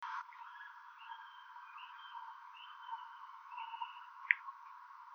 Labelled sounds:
Tawny Owl (Strix aluco)
- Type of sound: call
- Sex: female
- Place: Augsburg, Siebenbrunn-Süd north, Germany
- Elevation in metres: 500
- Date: 2017-10-01 23:30